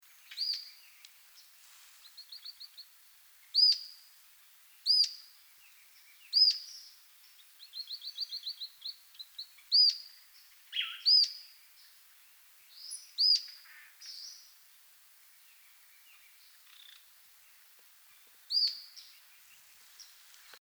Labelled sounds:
Rough-legged Tyrannulet (Phyllomyias burmeisteri)
- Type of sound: call
- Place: Parque Municipal Montanhas de Teresópolis, Rio de Janeiro, Brazil
- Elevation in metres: 1400
- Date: 2019-05-04 08:08